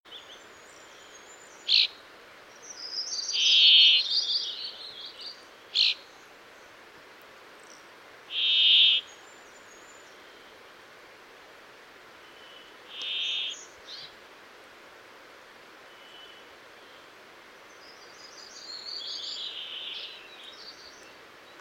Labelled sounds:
Brambling (Fringilla montifringilla)
- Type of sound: song
- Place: Lierne, Trøndelag, Norway
- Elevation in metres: 460
- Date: 2020-06-09 14:40